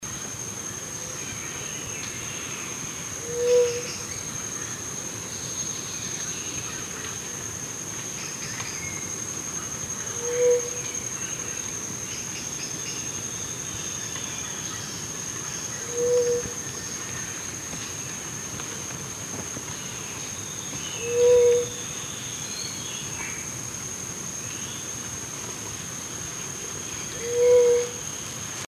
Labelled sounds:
Pallid Dove (Leptotila pallida)
- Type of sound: song
- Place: Los Ríos: 'Río Palenque Science Center', Ecuador
- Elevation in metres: 300
- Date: 1992-09-18 6:30